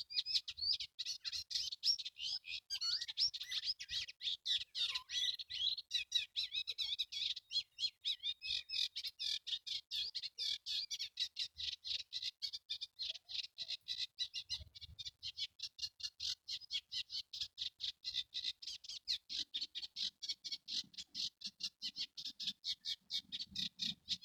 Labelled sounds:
Eurasian Reed Warbler (Acrocephalus scirpaceus)
- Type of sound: song